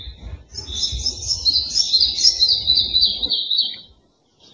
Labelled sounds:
Red-breasted Flycatcher (Ficedula parva)
- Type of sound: song
- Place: Doľany, Pezinok District, Bratislava Region, Slovakia
- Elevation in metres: 420
- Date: 2017-05-21 09:00